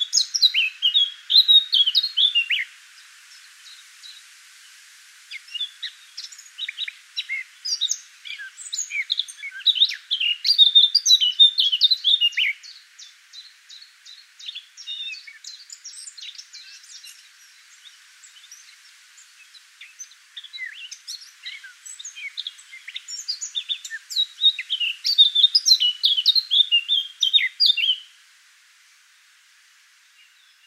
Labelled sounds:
Eurasian Blackcap (Sylvia atricapilla)
- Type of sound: song